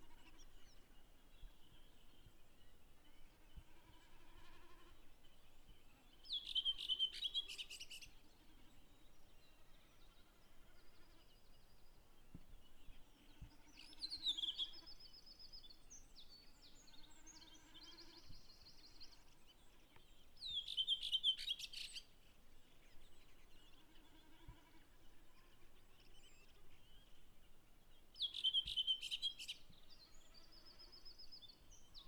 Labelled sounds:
Redwing (Turdus iliacus)
- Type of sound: song